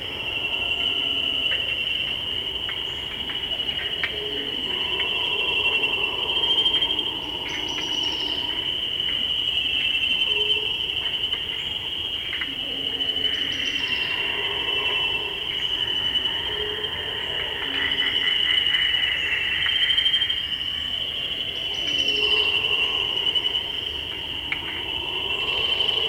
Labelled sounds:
Band-tailed Guan (Penelope argyrotis)
- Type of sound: song